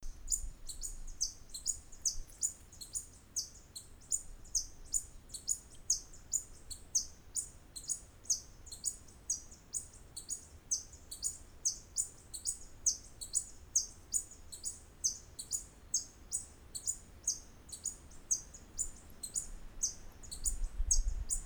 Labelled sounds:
Lesser Violetear (Colibri cyanotus)
- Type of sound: song
- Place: Finca Lerida, Chiriqui Province, Panama
- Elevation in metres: 1800
- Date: 2017-11-28 10:11
- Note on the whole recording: This starts with one Lesser Violetear singing on my left, then a second starts on my right at about 3:00; both continue until the end of the recording. A Grey-breasted Wood-Wren sings at 2:15